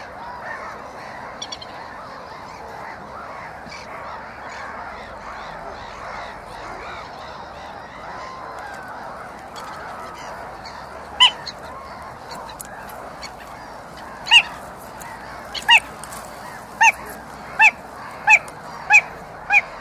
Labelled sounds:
Little Crake (Zapornia parva)
- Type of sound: song